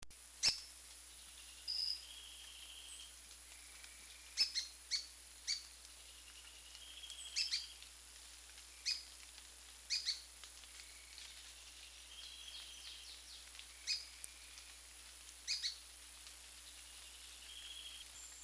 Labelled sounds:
White-throated Spadebill (Platyrinchus mystaceus)
- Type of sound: call
- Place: Reserva Capitão, Itacaré, Bahia, Brazil
- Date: 2009-02-15 07:21